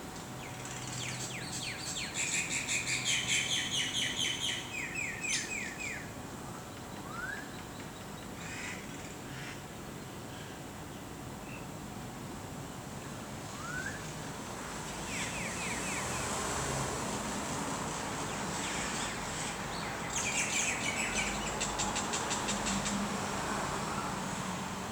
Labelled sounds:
Common Myna (Acridotheres tristis)